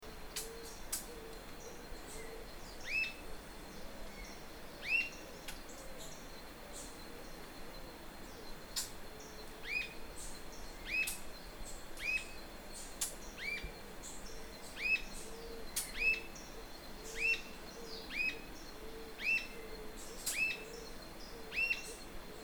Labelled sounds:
Rufous-tailed Jacamar (Galbula ruficauda)
- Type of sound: call
- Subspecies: rufoviridis
- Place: Brotas, São Paulo, Brazil
- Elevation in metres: 650
- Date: 2020-07-15 07:30